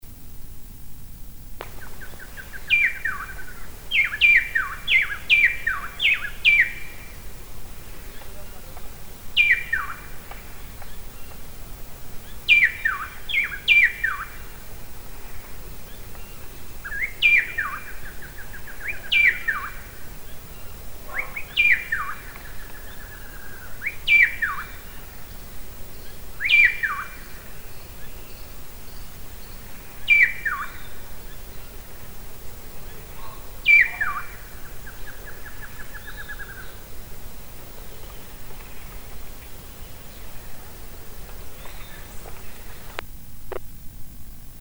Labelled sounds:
Rosy Thrush-tanager (Rhodinocichla rosea)
- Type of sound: song
- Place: Veredas Cayapal/Buenavista/Anatoli (Puerto Lleras-Cachipay), La Mesa, Cundinamarca, Colombia
- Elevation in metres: 1650
- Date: 2000-05-31